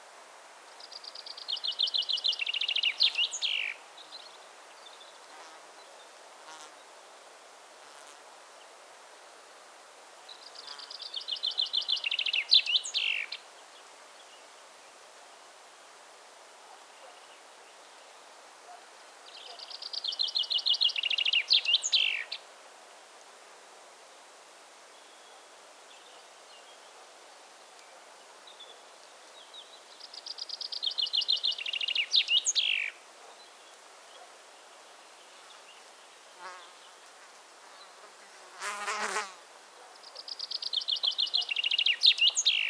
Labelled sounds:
Common Chaffinch (Fringilla coelebs)
- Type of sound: song